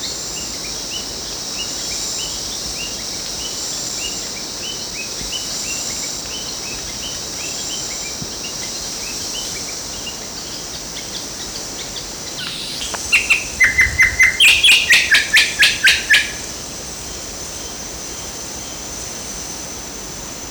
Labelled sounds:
Rennell Whistler (Pachycephala feminina)
- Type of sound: song